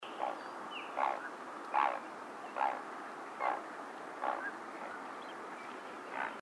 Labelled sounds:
Great Blue Heron (Ardea herodias)
- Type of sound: call
- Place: San José del Cabo, Los Cabos, Baja California Sur, Mexico
- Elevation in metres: 20
- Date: 2019-02-22 09:45
- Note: calls from one bird on taking off in low, level flight